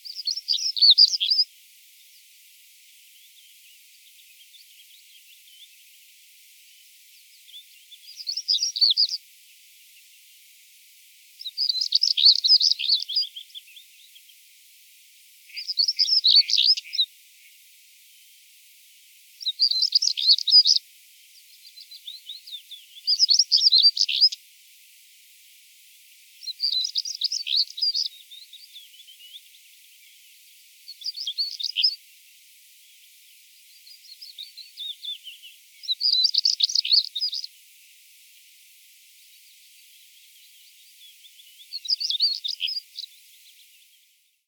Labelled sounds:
European Stonechat (Saxicola rubicola)
- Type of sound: song